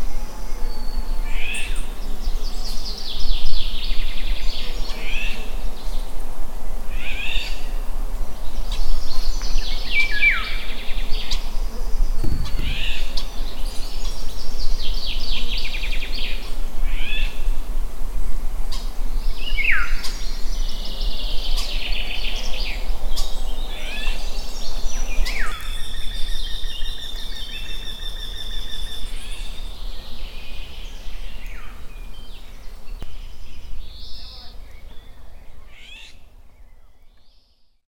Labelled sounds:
Eurasian Golden Oriole (Oriolus oriolus)